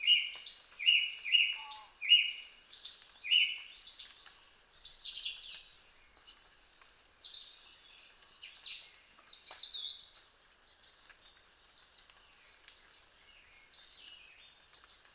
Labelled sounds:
Ochre-breasted Tanager (Chlorothraupis stolzmanni)
- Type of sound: song